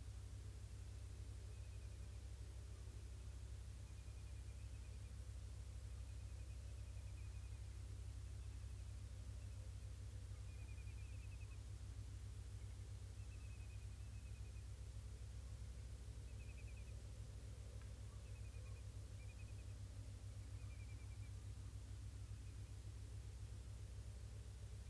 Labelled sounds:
Eurasian Whimbrel (Numenius phaeopus)
- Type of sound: nocturnal flight call